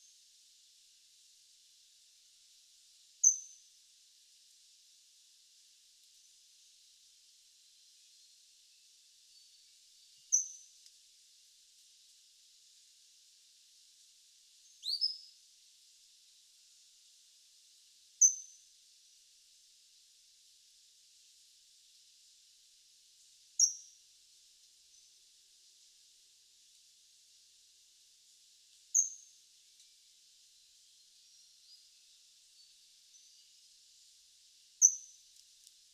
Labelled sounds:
Cordilleran Flycatcher (Empidonax occidentalis)
- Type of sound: call